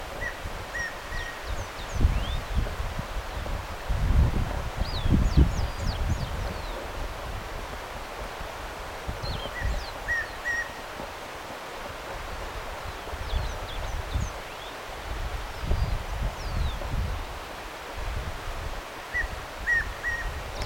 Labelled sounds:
Tawny Antpitta (Grallaria quitensis)
- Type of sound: song
- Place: Los Nevados paramo, Colombia
- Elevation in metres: 3400
- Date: 2016-02-02 06:30